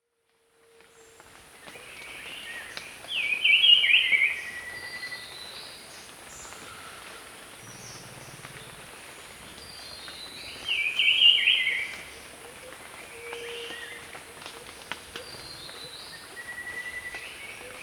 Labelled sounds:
Brown-cheeked Fulvetta (Alcippe poioicephala)
- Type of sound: song
- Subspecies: karenni
- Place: Kaeng Krachan National Park, KM 26-29, Phetchaburi, Thailand
- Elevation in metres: 900
- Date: 2017-12-12 07:00